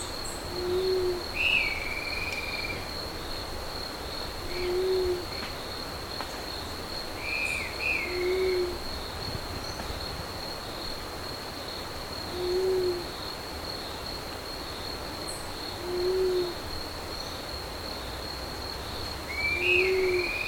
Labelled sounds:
Ruddy Quail-Dove (Geotrygon montana)